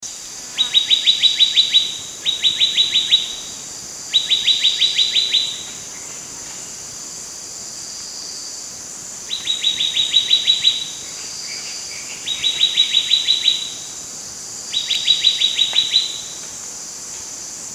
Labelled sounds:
Black-naped Monarch (Hypothymis azurea)
- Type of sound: song
- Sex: male
- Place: Chiang Mai, Amphoe Mueang Chiang Mai, Chang Wat Chiang Mai, Thailand
- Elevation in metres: 1000
- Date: 1983-02-24 11:30
- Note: One male in middle storey of evergreen forest at 1000m